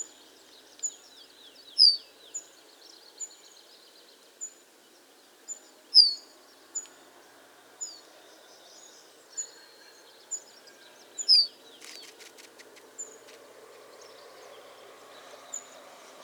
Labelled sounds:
Pine Bunting (Emberiza leucocephalos)
- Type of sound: call
- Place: Kabansky District, Buryatiya Republits, Russian Federation
- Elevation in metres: 460
- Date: 2019-06-22 05:00